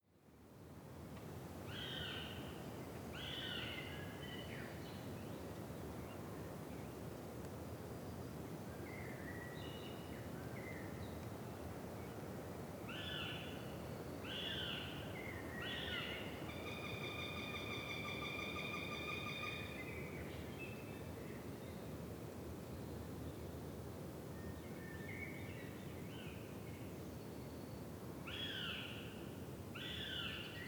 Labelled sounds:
Northern Goshawk (Accipiter gentilis)
- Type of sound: call, chattering call, single-note call, wailing call
- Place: Naturpark Stromberg-Heuchelberg, Baden-Württemberg, Germany
- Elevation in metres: 400
- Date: 2020-04-03 17:56
- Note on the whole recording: Unattended recording from frequently used forest track in mixed forest. High-pass filter 75 Hz 48 dB. Natural intervals. Equipment: Sony PCM-D100. Extract of XC589343. Not exact location due to conservation